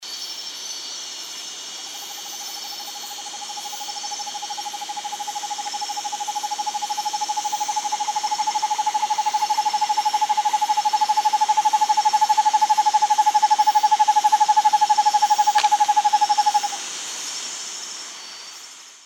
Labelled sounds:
Black-capped Screech Owl (Megascops atricapilla)
- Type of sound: song
- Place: Boa Nova, BA - wet forest, Brazil
- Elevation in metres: 825
- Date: 2001-11-08 18:38
- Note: Secondary scrub. After playback